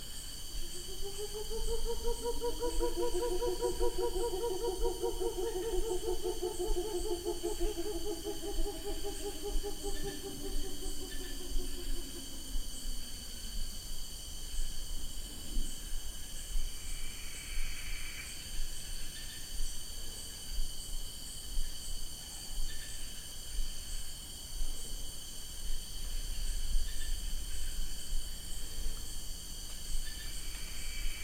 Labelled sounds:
Seram Boobook (Ninox squamipila)
- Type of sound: song
- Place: Masihulan, Seram, Mauku, Indonesia
- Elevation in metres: 20
- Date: 2013-02-12 18:00